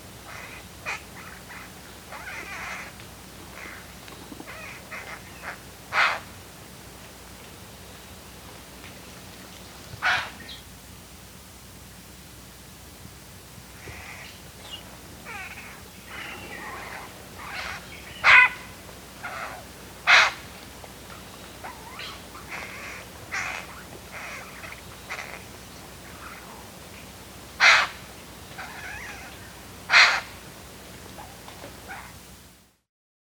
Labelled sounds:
Crested Satinbird (Cnemophilus macgregorii)
- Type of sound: call